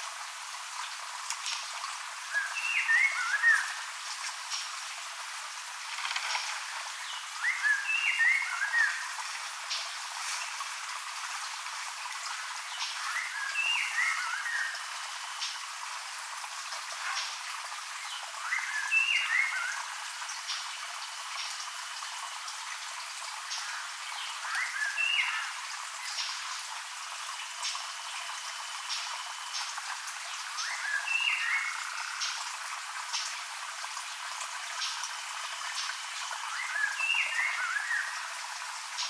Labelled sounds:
African Hill Babbler (Sylvia abyssinica)
- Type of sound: song